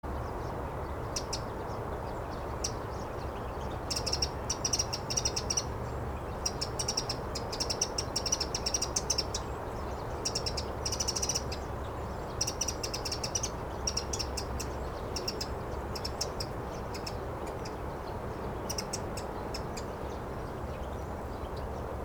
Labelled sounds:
Eurasian Wren (Troglodytes troglodytes)
- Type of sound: call
- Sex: male
- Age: adult
- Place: Cheboksary, Gorod Cheboksary, Chuvashia, Russian Federation
- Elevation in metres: 150
- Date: 2020-04-10 13:00